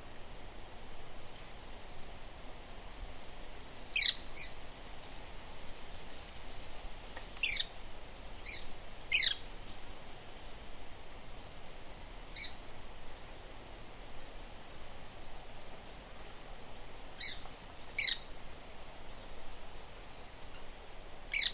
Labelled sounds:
White-bearded Manakin (Manacus manacus)
- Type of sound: call